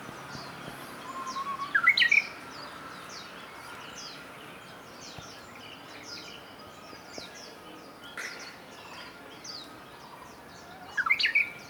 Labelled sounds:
Manchurian Bush Warbler (Horornis canturians)
- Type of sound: song
- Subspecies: borealis
- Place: Xindian District (near New Taipei), New Taipei City, Taiwan
- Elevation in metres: 20
- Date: 2018-03-18 07:56
- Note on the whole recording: An individual singing and foraging in a bamboo stand. Medium-sized, color is only slightly rufous. A 2nd individual is singing in the background